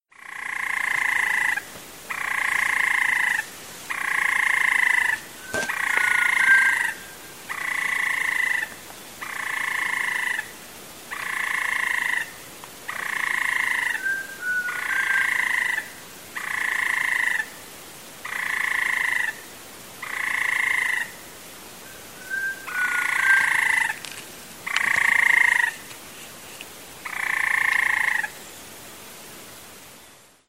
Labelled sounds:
Stiles's Tapaculo (Scytalopus stilesi)
- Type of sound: song
- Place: Unknown road, Santa Rosa de Cabal, Risaralda, Colombia
- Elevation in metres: 2100
- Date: 2018-08-22 09:30